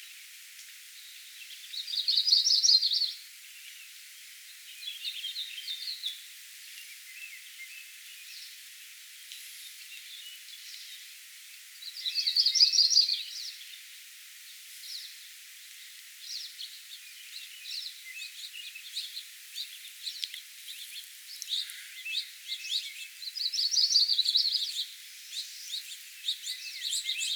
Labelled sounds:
Myrtle Warbler (Setophaga coronata)
- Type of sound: song
- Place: Marysville, Kimberley, East Kootenay, British Columbia, Canada
- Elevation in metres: 950
- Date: 2019-05-23 07:41